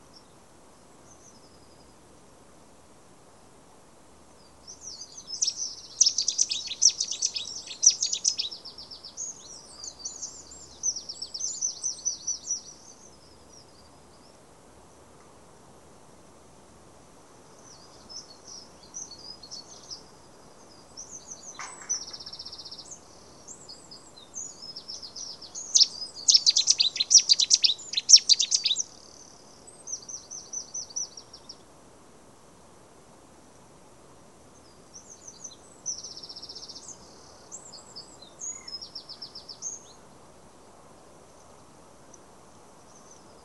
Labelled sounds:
Cetti's Warbler (Cettia cetti)
- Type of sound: song
- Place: Cahore Marsh, Ireland
- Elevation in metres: 0
- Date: 2022-04-22 19:00